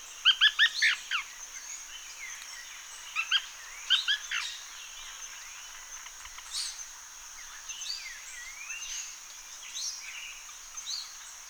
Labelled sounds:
Rufous-breasted Spinetail (Synallaxis erythrothorax)